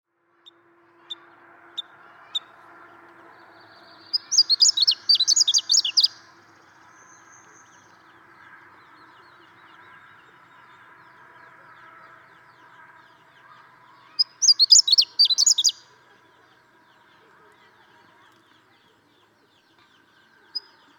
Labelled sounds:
Souimanga Sunbird (Cinnyris sovimanga)
- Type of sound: song
- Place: Zombitse NP, Toliara Prov., Madagascar
- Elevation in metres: 800
- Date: 2015-11-03 17:28
- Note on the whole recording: Background Malagasy coucal is same as xc294505